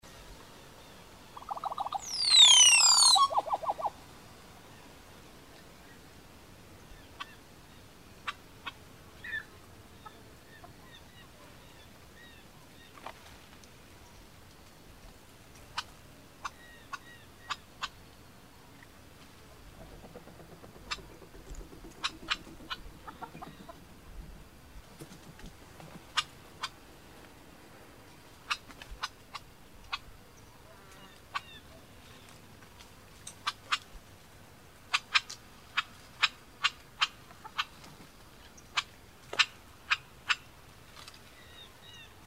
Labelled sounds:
Crested Oropendola (Psarocolius decumanus)
- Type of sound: call, song
- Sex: male
- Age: adult
- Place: Patrocínio, Minas Gerais State, Brazil
- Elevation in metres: 950
- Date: 2021-06-10 09:00